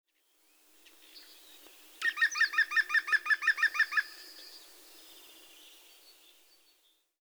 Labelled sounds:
European Green Woodpecker (Picus viridis)
- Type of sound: song
- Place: Hornborgasjön, Västra Götalands län, Sweden
- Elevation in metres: 120
- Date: 1972-04-23 00:00